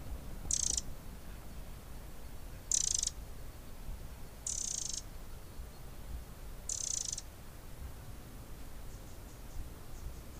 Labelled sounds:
Eurasian Wren (Troglodytes troglodytes)
- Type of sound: alarm call, call
- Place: Gmina Żytno (near Pukarzów), Powiat radomszczański, województwo łódzkie, Poland
- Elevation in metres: 220
- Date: 2019-11-11 09:00